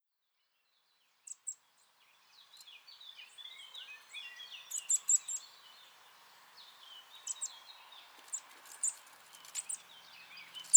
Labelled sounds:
Eurasian Nuthatch (Sitta europaea)
- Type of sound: begging call
- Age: juvenile
- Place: Sant'Egidio alla Vibrata, TE, Italy
- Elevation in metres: 240
- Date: 2018-05-22 12:00
- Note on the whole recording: Same wooden nestbox of XC415888 now about 24 days old. Last youngster, by now ready to fly, peeking out and begging from nest hole. The little critter flew away few hours later this recording, in the early afternoon